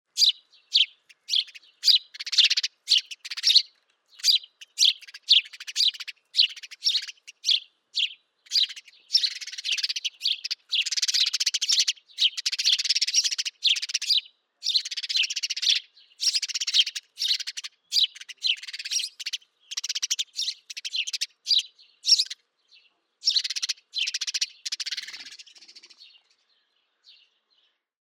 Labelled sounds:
House Sparrow (Passer domesticus)
- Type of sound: call, song
- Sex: female, male
- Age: adult
- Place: Białowieża Forest, Poland
- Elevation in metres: 150
- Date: 2020-05-17 10:00
- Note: Starting from displaying male to the female in the background